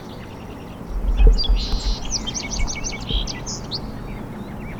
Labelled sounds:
Song Sparrow (Melospiza melodia)
- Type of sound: song
- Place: CR 70, Routt County, Colorado, United States
- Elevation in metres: 2000
- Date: 2017-06-03 12:36